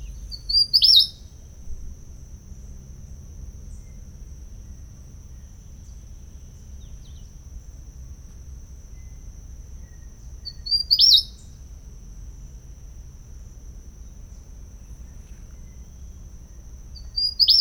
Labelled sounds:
Isthmian Wren (Cantorchilus elutus)
- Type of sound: song